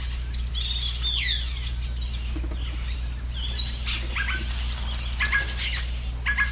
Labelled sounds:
Palm Tanager (Thraupis palmarum)
- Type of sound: call
- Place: Sacha Lodge, Sucumbios, Ecuador
- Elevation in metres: 240
- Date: 2019-01-22 12:32
- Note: Two birds sitting in palm tree near nest. Tropical rain forest